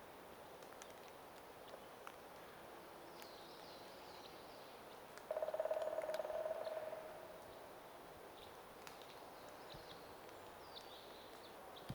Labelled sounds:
Black Woodpecker (Dryocopus martius)